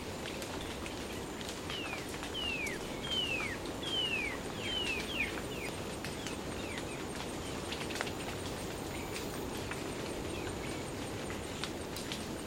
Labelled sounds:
Short-tailed Babbler (Pellorneum malaccense)
- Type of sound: call, song
- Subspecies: malaccense
- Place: Central Catchment Nature Reserve, Singapore
- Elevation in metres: 60
- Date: 2013-08-12 09:30